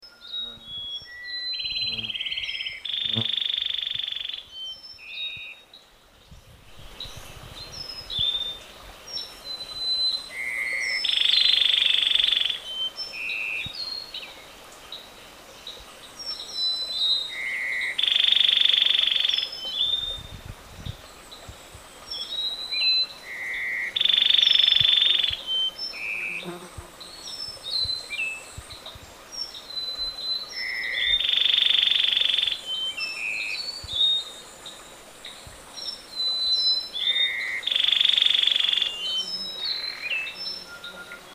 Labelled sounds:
Chestnut-breasted Wren (Cyphorhinus thoracicus)
- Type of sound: song
- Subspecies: thoracicus
- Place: Abra Patricia, Peru
- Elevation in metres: 2300